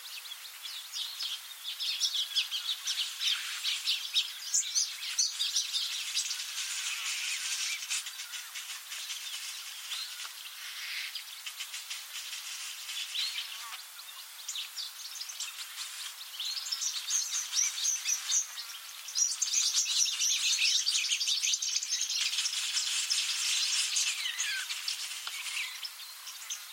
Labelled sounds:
Southern Red Bishop (Euplectes orix)
- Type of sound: song